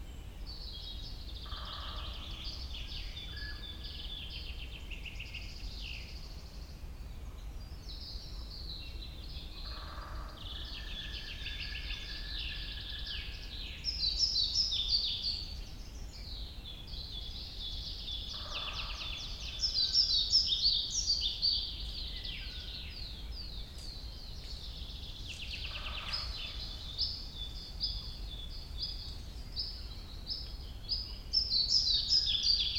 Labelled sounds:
European Pied Flycatcher (Ficedula hypoleuca)
- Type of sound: song